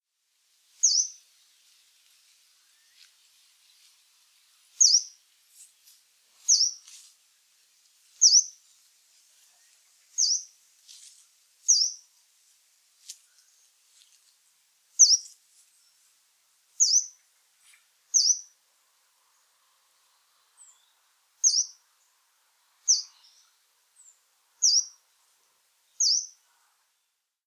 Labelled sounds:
Yellow-browed Warbler (Phylloscopus inornatus)
- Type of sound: call
- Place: De Cocksdorp, Texel, Noord-Holland, Netherlands
- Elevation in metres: 0
- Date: 2013-10-18 00:00